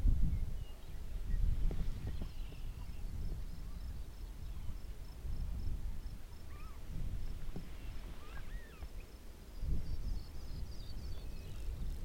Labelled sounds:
Red-winged Blackbird (Agelaius phoeniceus)
- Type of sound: song